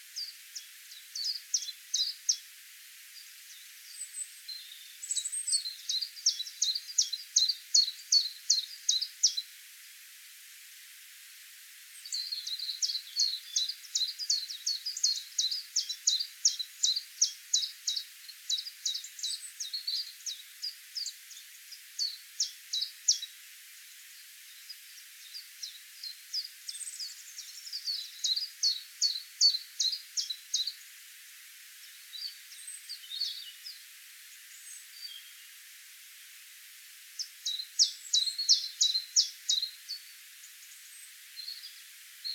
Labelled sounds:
Common Chiffchaff (Phylloscopus collybita)
- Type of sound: song